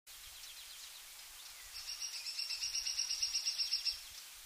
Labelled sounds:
Lesser Spotted Woodpecker (Dryobates minor)
- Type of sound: song
- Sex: male
- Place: vado del río quema, aznalcázar, sevilla, andalucía, Spain
- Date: 2016-02-24
- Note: Grabación recogida por audiotrampeo en un bosque galería de álamos, que recién empiezan a brotar, con una gran fronda en su base de herbáceas y zarzamoras. Cerca está el famoso vado del río Quema que tiene gran afluencia humana por las peregrinaciones del Rocío y un bosque abierto de árboles variados